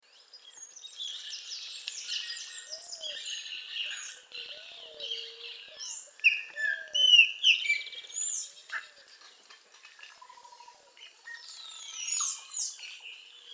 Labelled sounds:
Boat-billed Flycatcher (Megarynchus pitangua)
- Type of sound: call
- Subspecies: pitangua
- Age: adult
- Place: Barba Azul Nature Reserve, Beni, Bolivia
- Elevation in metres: 150
- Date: 2021-11-15 14:38
- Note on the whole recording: interval shortened at 0:14; at 0:19, harrassing a Yellow-headed Caracara; interval shortened at 0:33, more in a series of a pair, usually very quiet, strafing a Yellow-headed Caracara; after 0:47, another caracara chase with loud chase calls at 0:51 and 1:30, the Caracara calling at 0:58 and 1:37 +; shortened at 1:53, driving a Crested Oropendola out; shortened at 2:03, for a successful driving of the Caracara out of the Boat-bill's large mango tree, calling more on their return to the tree, seemingly stirring up the Ferruginous Pygmy-Owl as well; quality variable, a few good parts, but much messy overlay of other birds